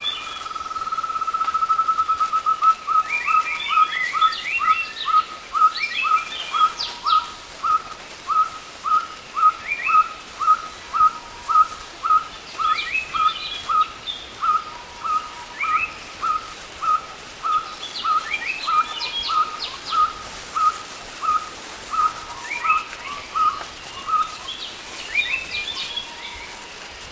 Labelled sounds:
Yellow-fronted Barbet (Psilopogon flavifrons)
- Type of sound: song
- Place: Kandy, Sri Lanka
- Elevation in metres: 600
- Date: 2014-12-11 06:30